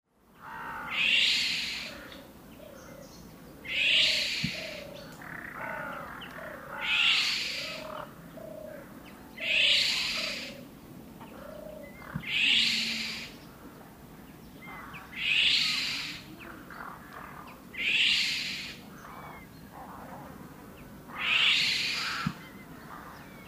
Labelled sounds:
Eurasian Golden Oriole (Oriolus oriolus)
- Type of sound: call
- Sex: male
- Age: adult
- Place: Kiskunhalas, Kiskunhalas District, Bács-Kiskun, Hungary
- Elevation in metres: 130
- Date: 2020-08-13 6:00